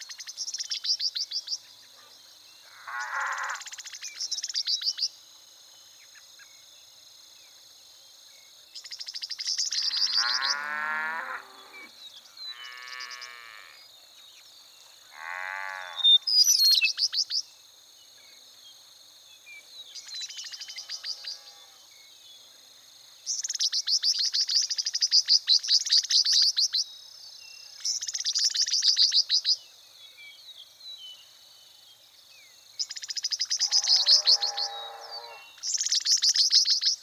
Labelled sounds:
Eastern Meadowlark (Sturnella magna)